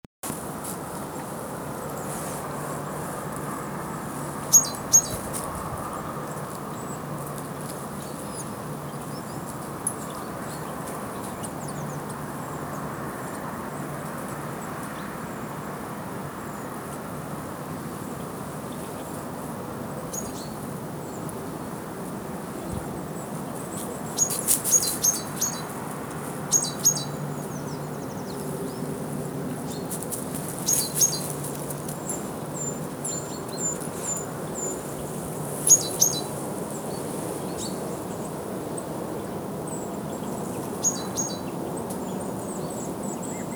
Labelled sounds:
Great Tit (Parus major)
- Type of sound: call
- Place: Pri Sandbergu (near Bratislava), Bratislava IV, Bratislavský kraj, Slovakia
- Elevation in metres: 140
- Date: 2022-01-09 10:45
- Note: Normalized, High-pass filtered, small parts removed Habitat - alluvial forest, cold weather, within a mixed flock of tits